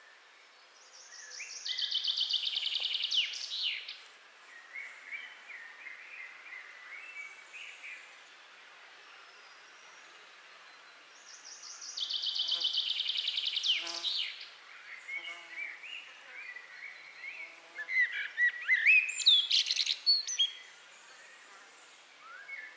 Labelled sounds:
Common Blackbird (Turdus merula)
- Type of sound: song